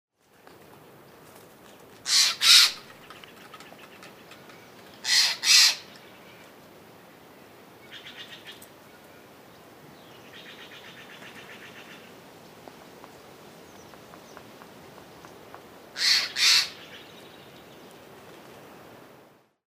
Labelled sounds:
Steller's Jay (Cyanocitta stelleri)
- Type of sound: call
- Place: Kitchen Creek Rd, south section, Cleveland National Forest, San Diego County, California, United States
- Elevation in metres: 1300
- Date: 2015-04-08 12:10